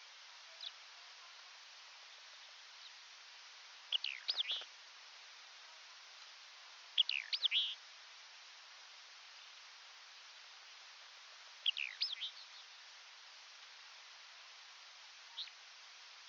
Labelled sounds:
Rudd's Lark (Heteromirafra ruddi)